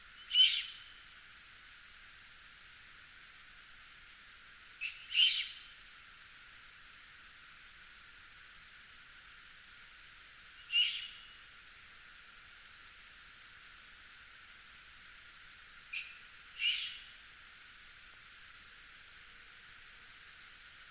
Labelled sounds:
Eurasian Eagle-Owl (Bubo bubo)
- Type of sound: Call from juvenile